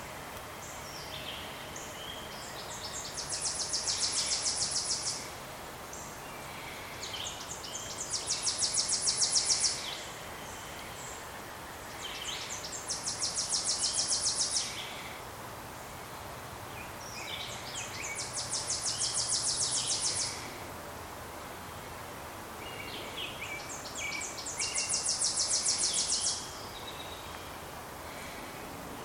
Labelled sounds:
Tennessee Warbler (Leiothlypis peregrina)
- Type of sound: song
- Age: adult
- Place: Harrison Township (near Harrison), Hamilton County, Ohio, United States
- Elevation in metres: 200
- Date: 2022-05-11 13:33
- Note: Bird singing from Tulip Tree. Dense understory contains Yellow Buckeye, maple, beech and hickory